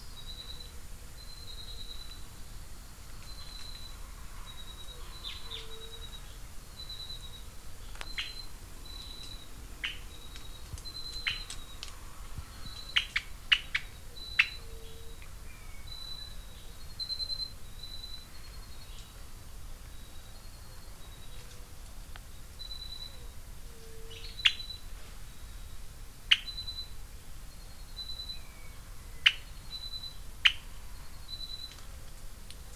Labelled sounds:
Rusty-fronted Tody-Flycatcher (Poecilotriccus latirostris)
- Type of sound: call